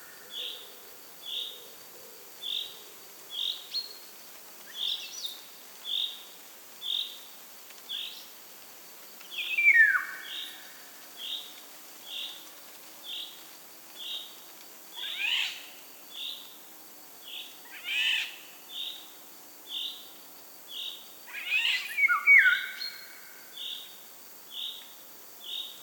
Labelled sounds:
Eurasian Golden Oriole (Oriolus oriolus)